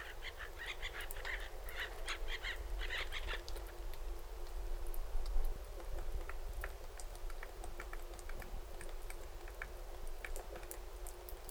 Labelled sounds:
Great Spotted Woodpecker (Dendrocopos major)
- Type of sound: call